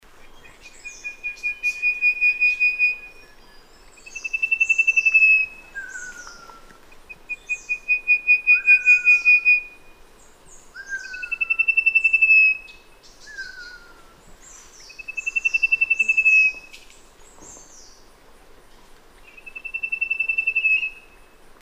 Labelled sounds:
Papuan Treecreeper (Cormobates placens)
- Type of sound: song
- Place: Garden House, Arfak Mountains, Papua, Indonesia
- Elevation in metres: 1800
- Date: 2009-07-15 07:30